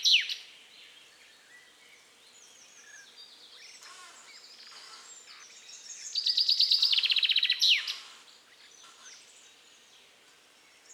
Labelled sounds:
Common Chaffinch (Fringilla coelebs)
- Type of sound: song